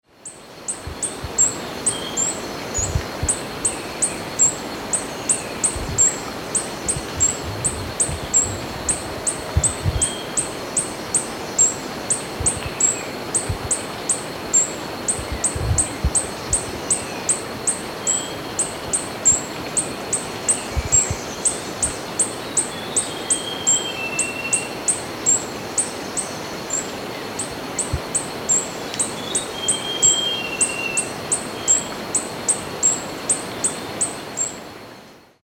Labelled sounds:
Tawny-bellied Hermit (Phaethornis syrmatophorus)
- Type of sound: song
- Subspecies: syrmatophorus
- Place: Carchi: between Maldonado and Laurel, Ecuador
- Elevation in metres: 1760
- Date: 2002-02-03 07:20